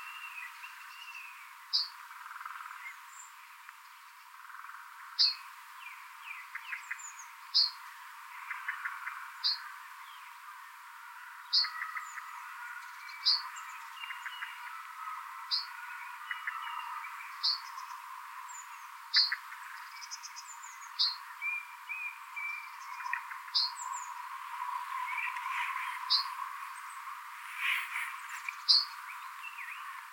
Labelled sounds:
Yellowhammer (Emberiza citrinella)